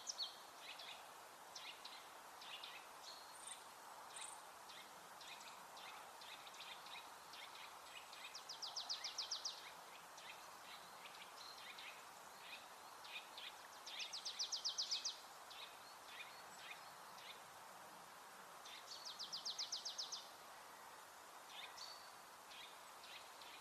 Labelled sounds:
Marsh Tit (Poecile palustris)